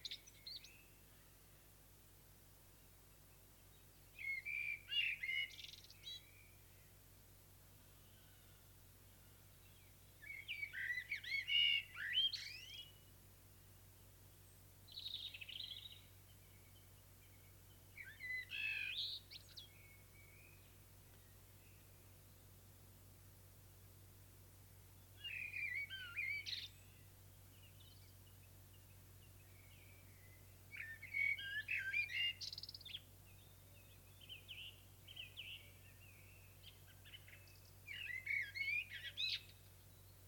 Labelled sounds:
Common Blackbird (Turdus merula)
- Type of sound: dawn song